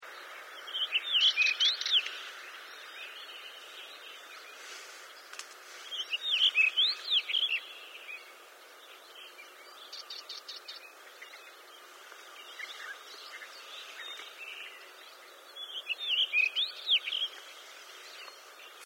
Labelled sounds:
Blue Rock Thrush (Monticola solitarius)
- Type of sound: song
- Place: Coves Salnitre, Collbató, Catalunya, Spain
- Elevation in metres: 300
- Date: 2012-04-14 8:12